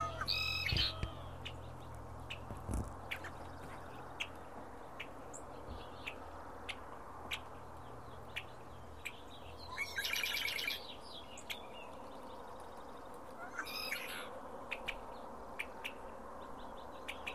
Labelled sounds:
Red-winged Blackbird (Agelaius phoeniceus)
- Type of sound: call, song
- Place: Lyons, Boulder County, Colorado, United States
- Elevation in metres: 1700
- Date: 2016-04-03 7:25